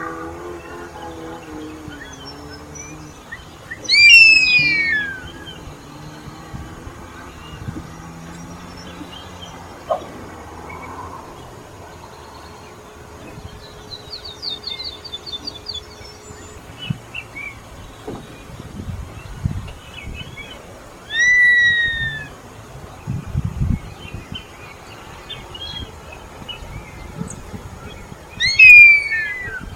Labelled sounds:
Savanna Hawk (Buteogallus meridionalis)
- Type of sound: call
- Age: adult
- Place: Rio do Oeste, Santa Catarina, Brazil
- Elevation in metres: 340
- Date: 2019-11-15 10:30